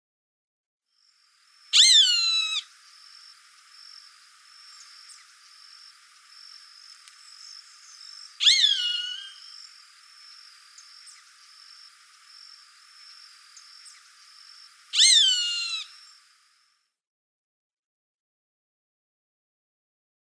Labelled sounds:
Roadside Hawk (Rupornis magnirostris)
- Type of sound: call
- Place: Colombia